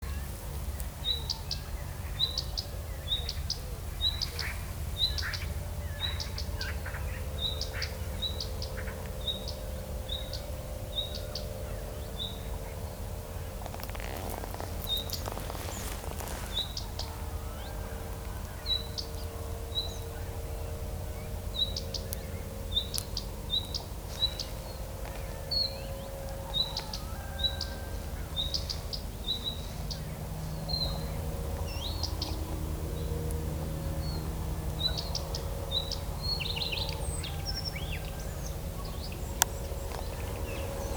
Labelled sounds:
Common Redstart (Phoenicurus phoenicurus)
- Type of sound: call
- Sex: male
- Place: Khromtau District, Aktobe, Kazakhstan
- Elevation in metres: 260
- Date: 2014-04-28 09:00